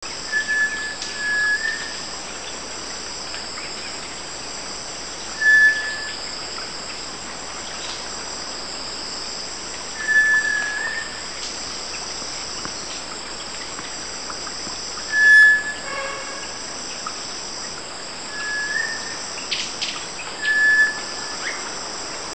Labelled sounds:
Cinereous Tinamou (Crypturellus cinereus)
- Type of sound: song
- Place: Santa Cruz - Manu (Madre de Dios), Peru
- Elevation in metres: 480
- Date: 2008-04-19 06:00